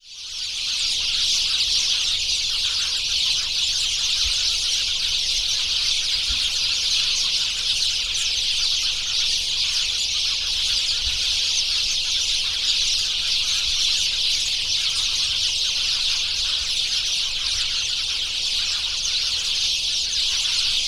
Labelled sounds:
Spanish Sparrow (Passer hispaniolensis)
- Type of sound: call
- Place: El Cerrato (near Baltanás), Palencia, Castile and León, Spain
- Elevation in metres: 800
- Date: 2024-03-15 16:45
- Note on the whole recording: A flock of 60 birds calling from a rose bush (near a breeding colony)